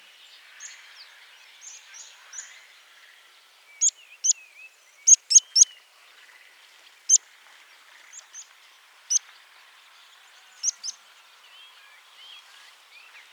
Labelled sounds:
Meadow Pipit (Anthus pratensis)
- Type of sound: call, flight call
- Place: Rogliano, Haute-Corse, Corse, France
- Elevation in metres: 0
- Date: 2019-04-12 07:00